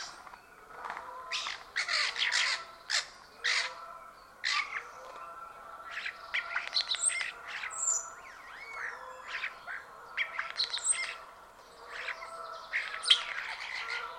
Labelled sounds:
Common Starling (Sturnus vulgaris)
- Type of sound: song